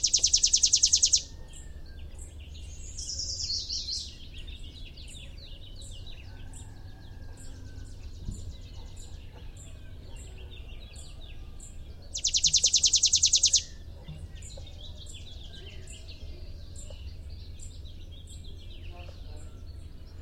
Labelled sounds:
Chipping Sparrow (Spizella passerina)
- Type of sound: song